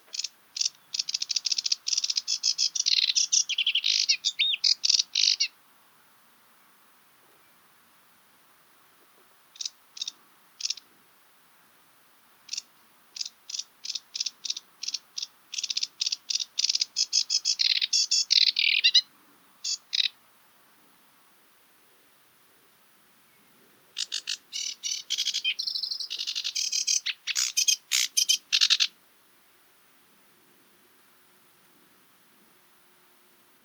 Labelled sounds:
Sedge Warbler (Acrocephalus schoenobaenus)
- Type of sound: song